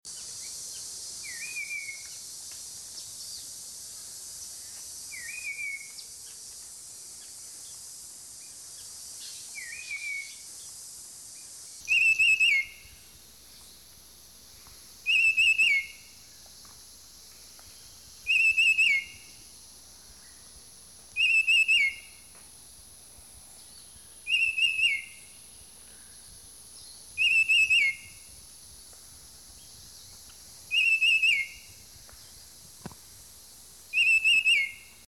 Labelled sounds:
White-breasted Wood Wren (Henicorhina leucosticta)
- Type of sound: song
- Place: Panama Semaphore Hill Road, Panama
- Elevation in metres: 100
- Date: 2002-08-02